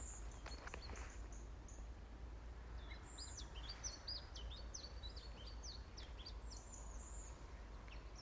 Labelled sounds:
Common Chiffchaff (Phylloscopus collybita)
- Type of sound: song
- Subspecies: tristis
- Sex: male
- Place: Arrondissement de Saint-Jean-d'Angély (near Saint-Savinien), Charente-Maritime, Nouvelle-Aquitaine, France
- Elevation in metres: 0
- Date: 2020-11-28